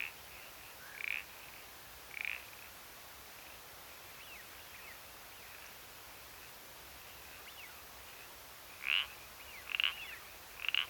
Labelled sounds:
Iberian parsley frog (Pelodytes ibericus)
- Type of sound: advertisement call